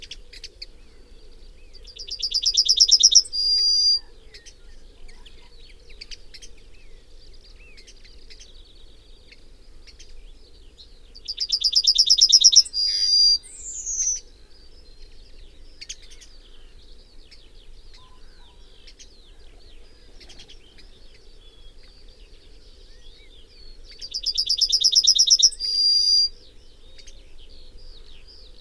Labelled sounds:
Yellowhammer (Emberiza citrinella)
- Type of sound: song
- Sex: male
- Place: Ryedale District (near Helperthorpe), North Yorkshire, England, United Kingdom
- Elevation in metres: 80
- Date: 2011-05-21 05:55